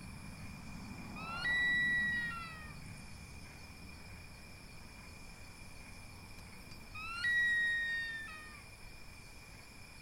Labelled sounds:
Bush Stone-curlew (Burhinus grallarius)
- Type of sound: call